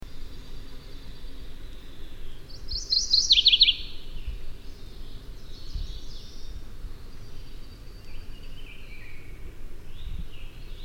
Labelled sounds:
Mourning Warbler (Geothlypis philadelphia)
- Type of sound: song
- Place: New York: Arnot Forest--Irish Hill, 2.6 km E Cayuta, United States
- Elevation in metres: 600
- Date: 2018-06-12 07:30